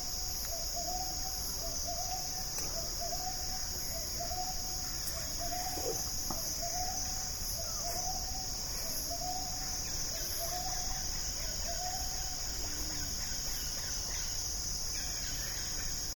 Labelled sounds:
Sultan's Cuckoo-Dove (Macropygia doreya)
- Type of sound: call